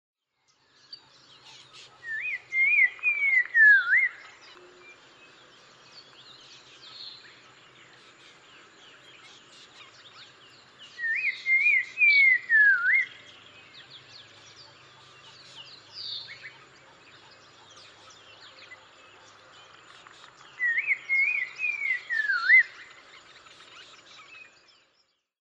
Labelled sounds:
Black-crowned Tchagra (Tchagra senegalus)
- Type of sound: song
- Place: Cheetah Inn area, Hoedspruit, Limpopo, South Africa
- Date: 2013-02-12 07:00